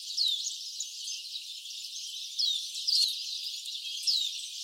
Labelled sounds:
Chestnut-flanked White-eye (Zosterops erythropleurus)
- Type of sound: call
- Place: Tambon Ban Luang, Amphoe Chom Thong, Chang Wat Chiang Mai, Thailand
- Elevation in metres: 1300
- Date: 2017-01-24 11:30
- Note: But mayby another species of Zosterops ?